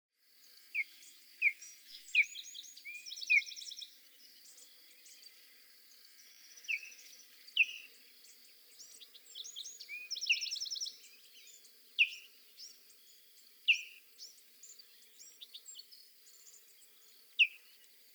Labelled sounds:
White-tailed Kite (Elanus leucurus)
- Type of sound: call
- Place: Hollenbeck Canyon Trail, Jamul, San Diego County, California, United States
- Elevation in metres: 240
- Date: 2012-03-21 09:14